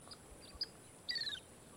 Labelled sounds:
Little Bee-eater (Merops pusillus)
- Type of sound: song
- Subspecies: pusillus
- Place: Grand-Bassam, Sud-Comoé, Ivory Coast
- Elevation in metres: 0
- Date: 2017-01-11 09:30